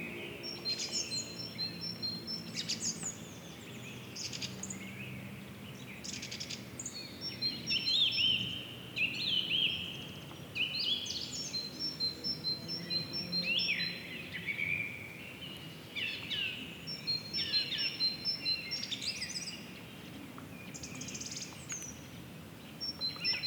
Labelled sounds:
Song Thrush (Turdus philomelos)
- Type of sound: song